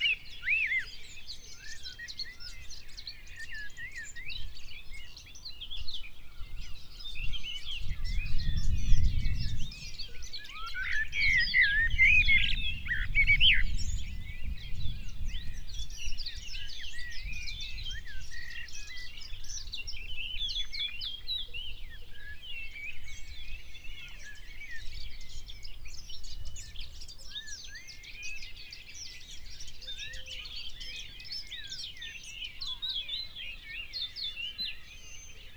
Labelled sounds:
Common Blackbird (Turdus merula)